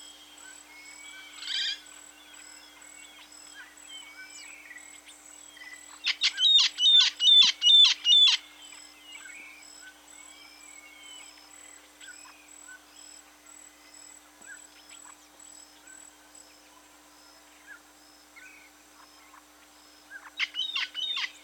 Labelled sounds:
Red-fan Parrot (Deroptyus accipitrinus)
- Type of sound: call